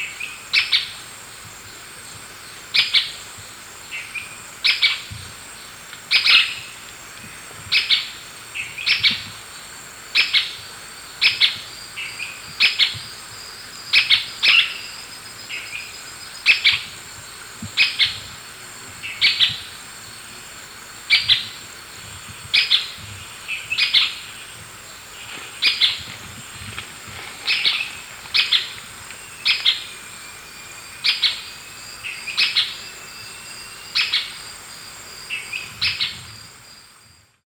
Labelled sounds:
Olive-backed Foliage-gleaner (Automolus infuscatus)